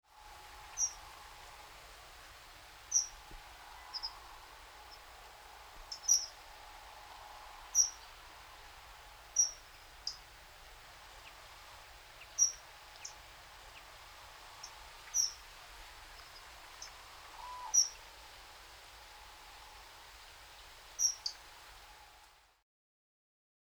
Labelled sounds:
Dunnock (Prunella modularis)
- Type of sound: call
- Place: Gmina Dzierzgowo (near Brzozowo-Czary), mławski, mazowieckie, Poland
- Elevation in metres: 130
- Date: 2017-09-29 13:30